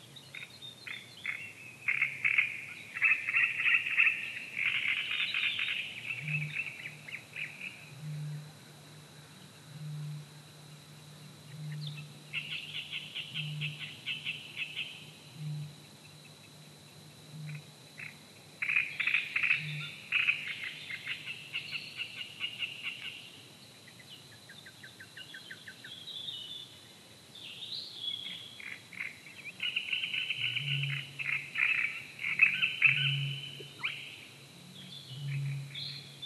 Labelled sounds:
Great Reed Warbler (Acrocephalus arundinaceus)
- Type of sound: song